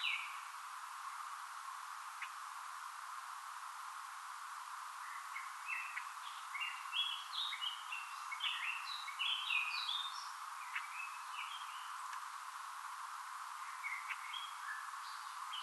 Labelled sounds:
Eurasian Blackcap (Sylvia atricapilla)
- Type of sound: song